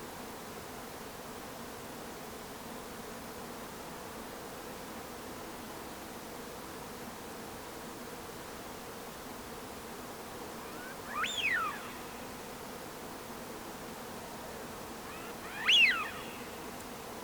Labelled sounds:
Eurasian Wigeon (Mareca penelope)
- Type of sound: song